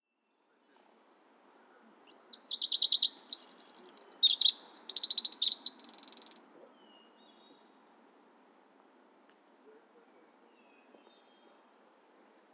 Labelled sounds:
Pacific Wren (Troglodytes pacificus)
- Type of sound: song
- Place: Big Basin Redwoods, State Park (near Boulder Creek), California, United States
- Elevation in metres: 300
- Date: 2018-06-09 10:43
- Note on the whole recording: Habitat: old growth Coast Redwood and mixed forest. Temperature: low to mid 60 deg F. Weather: fog clearing to sunny. Equipment: Marantz PMD 661, Roché 24 inch parabola, Sennheiser ME 62. Song: A fast paced, high frequency song consisting of several trills introduced by a few soft unique notes, connected by a few unique or repeated notes (occasionally a buzzy note), and ends usually in a trill, but sometimes unique notes